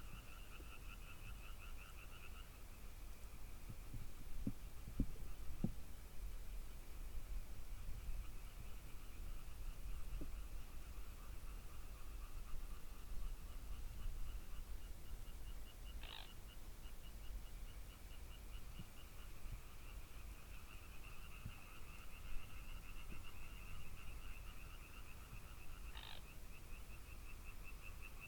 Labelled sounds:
Baillon's Crake (Zapornia pusilla)
- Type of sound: call